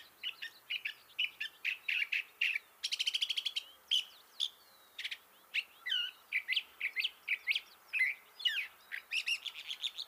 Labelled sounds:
California Thrasher (Toxostoma redivivum)
- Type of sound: song